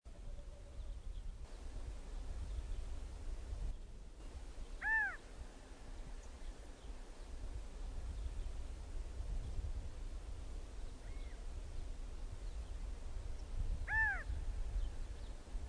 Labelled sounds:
California Quail (Callipepla californica)
- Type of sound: song
- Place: San Pedro de Atacama, El Loa, Región de Antofagasta, Chile
- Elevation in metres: 2400
- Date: 1999-11-16 07:30